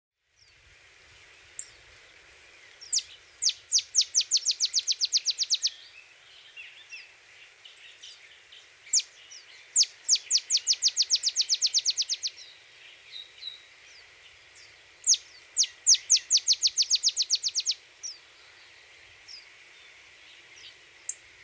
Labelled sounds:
Olive Sparrow (Arremonops rufivirgatus)
- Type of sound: call, song
- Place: Laguna Atascosa NWR, Cameron Co., Texas, United States
- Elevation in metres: 0
- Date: 2011-06-26 08:16